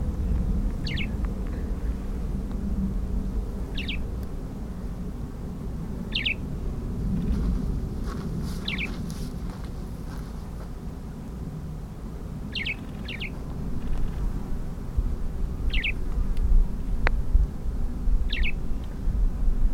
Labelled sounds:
Crissal Thrasher (Toxostoma crissale)
- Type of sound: alarm call
- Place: Hole-in-the-Wall Picnic Area, San Bernardino County, California, United States
- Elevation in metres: 1300
- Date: 2019-05-12 14:43
- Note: Possible alarm calls made while the thrasher was moving about with great agitation in the presence of a snake. We suspect the bird had a nest in the area, altough we didn't see one. Recorded at a range of about 5-8 meters. Equipment: Sony PCM-M10 and a Sennheiser ME67. Edits: trimmed and normalized to -3 dB